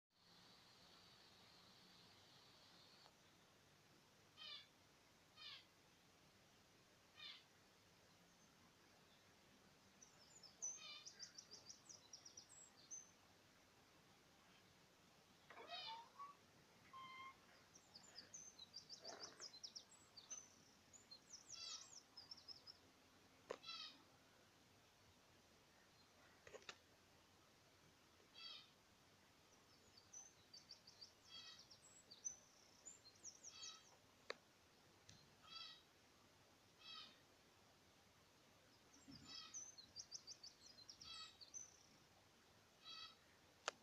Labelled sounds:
Eurasian Wren (Troglodytes troglodytes)
- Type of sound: Diamant mandarin, sub song
- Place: Saint-Quay-Portrieux, Côtes-d'Armor, Bretagne, France
- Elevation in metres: 40
- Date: 2016-10-28 11:00